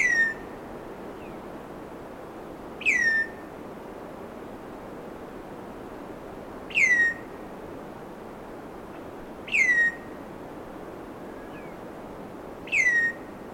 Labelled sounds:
Chestnut-crowned Antpitta (Grallaria ruficapilla)
- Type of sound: call